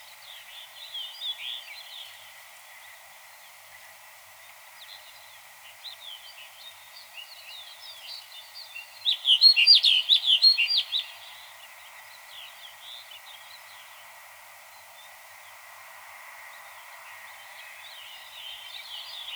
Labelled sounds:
Snow Bunting (Plectrophenax nivalis)
- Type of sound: song